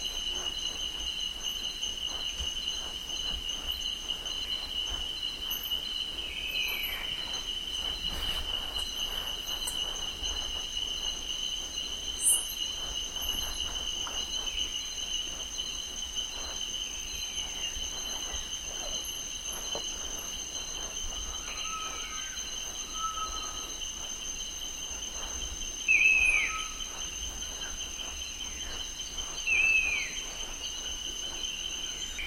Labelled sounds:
Great Eared Nightjar (Lyncornis macrotis)
- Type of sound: song